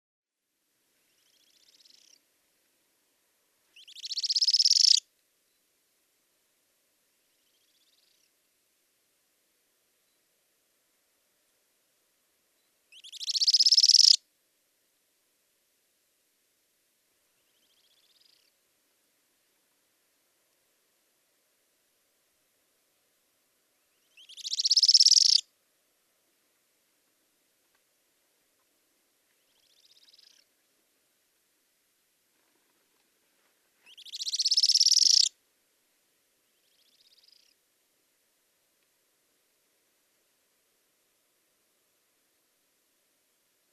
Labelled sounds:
Streak-backed Canastero (Asthenes wyatti)
- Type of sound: song
- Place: Páramo de Sabana Rubia, Perija, Cesar, Colombia
- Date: 2021-11-10 06:00
- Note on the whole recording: Two birds countersinging